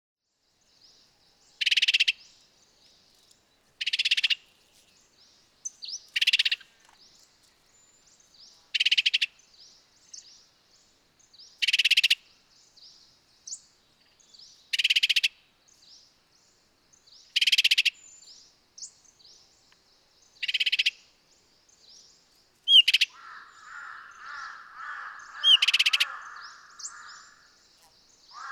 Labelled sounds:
Rusty-tailed Flycatcher (Ficedula ruficauda)